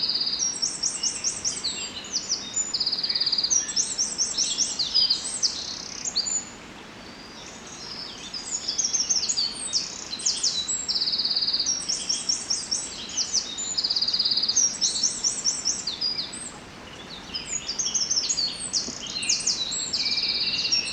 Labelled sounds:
Eurasian Wren (Troglodytes troglodytes)
- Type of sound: song